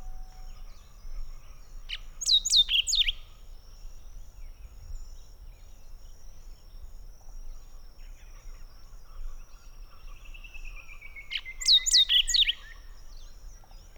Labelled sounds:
Rusty Sparrow (Aimophila rufescens)
- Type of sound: song